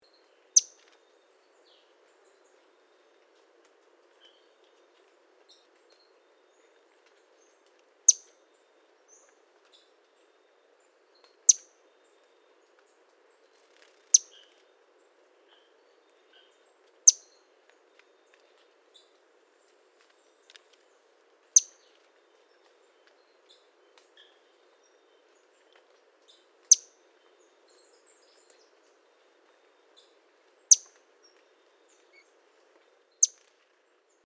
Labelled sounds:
Unadorned Flycatcher (Myiophobus inornatus)
- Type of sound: call
- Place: Abra Maruncunca, Puno, Peru
- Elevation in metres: 2050
- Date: 2009-11-08 07:00